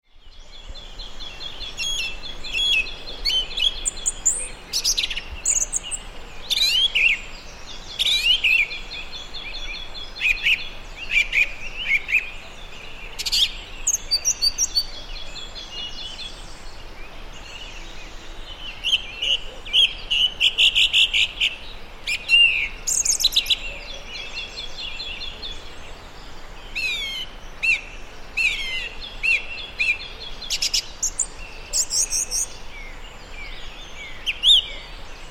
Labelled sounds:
Song Thrush (Turdus philomelos)
- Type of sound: song
- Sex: male
- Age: adult
- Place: Sisalde, Ames, A Coruña, Galicia, Spain
- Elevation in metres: 30
- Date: 2021-02-17 09:00
- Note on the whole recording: C zone. The same territory and the same perch than XC621801